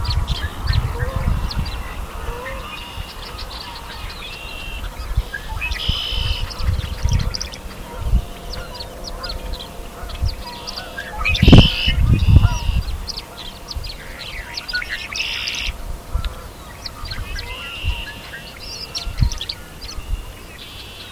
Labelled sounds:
Tree Swallow (Tachycineta bicolor)
- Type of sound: song
- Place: Saint-Louis-de-Gonzague, Beauharnois-Salaberry Regional County Municipality, Quebec, Canada
- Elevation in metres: 40
- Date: 2013-05-06 17:31
- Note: Tree Swallow perching on wire within marsh. Same individual as XC132735